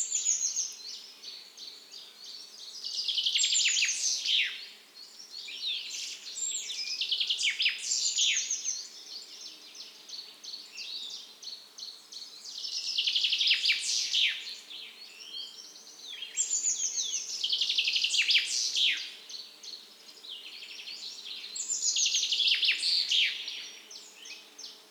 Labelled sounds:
Common Chaffinch (Fringilla coelebs)
- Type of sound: song